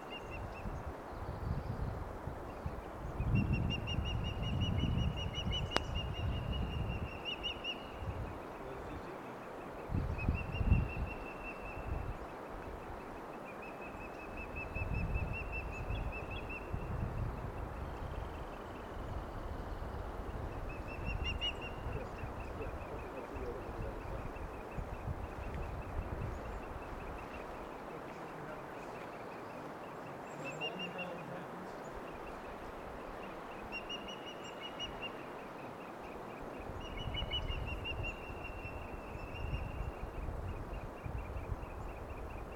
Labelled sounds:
Western Osprey (Pandion haliaetus)
- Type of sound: song